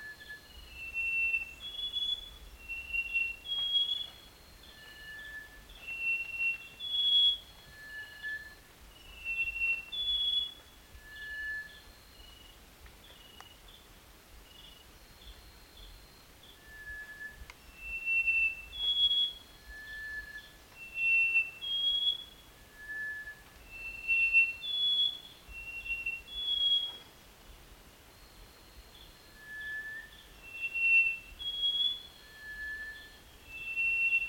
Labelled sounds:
Chestnut-breasted Wren (Cyphorhinus thoracicus)
- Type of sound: song